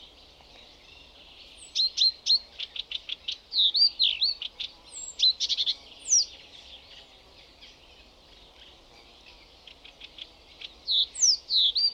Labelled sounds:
Blyth's Reed Warbler (Acrocephalus dumetorum)
- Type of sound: song